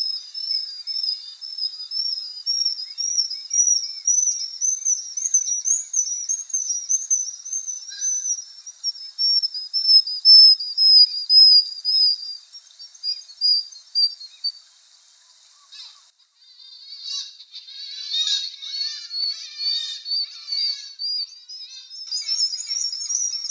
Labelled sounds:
Black Guillemot (Cepphus grylle)